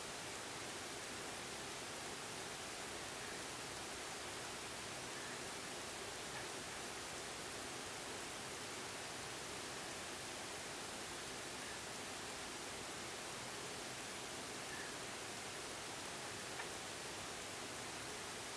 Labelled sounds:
Eurasian Coot (Fulica atra)
- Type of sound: nocturnal flight call